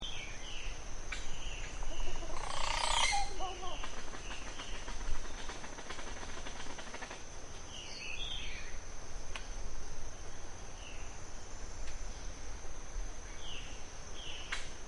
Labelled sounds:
Crested Oropendola (Psarocolius decumanus)
- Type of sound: song
- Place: Manu Learning Center, Madre de Dios, Peru
- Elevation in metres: 500
- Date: 2011-06-03 07:09
- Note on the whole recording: the song, plus wing-rustling as part of the full display